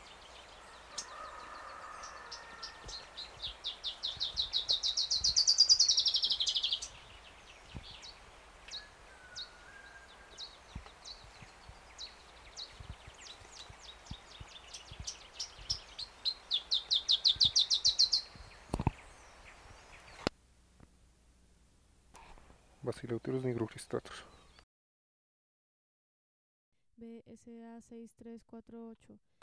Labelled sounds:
Black-crested Warbler (Myiothlypis nigrocristata)